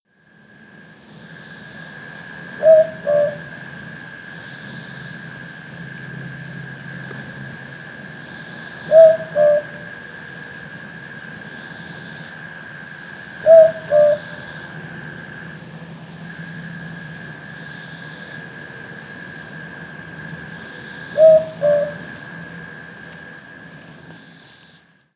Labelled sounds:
Australian Boobook (Ninox boobook)
- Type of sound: song
- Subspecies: boobook
- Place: South Gundagai, New South Wales, Australia
- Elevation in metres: 460
- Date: 2014-12-04 22:00